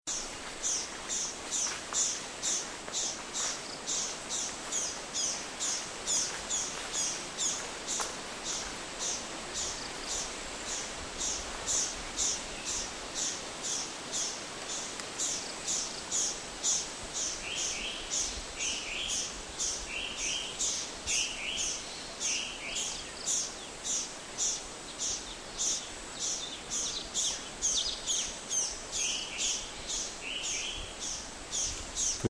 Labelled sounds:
Philippine Falconet (Microhierax erythrogenys)
- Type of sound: call
- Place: Luzon; Subic Bay, Philippines
- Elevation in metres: 120
- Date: 2010-04-10
- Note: Previously published on AVoCet as AV10571. Certainty: 100%. ID determined by: not specifically indicated; recordist normally sees birds recorded and indicates if any question. GPS: estimate from GPS